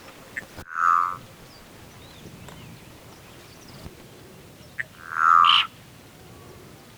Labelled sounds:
Slate-colored Boubou (Laniarius funebris)
- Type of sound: call, song
- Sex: female, male
- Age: adult
- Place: West Kochia (near Homa Bay), Rangwe, Homa Bay County, Kenya
- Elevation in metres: 1300
- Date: 2023-06-01 07:30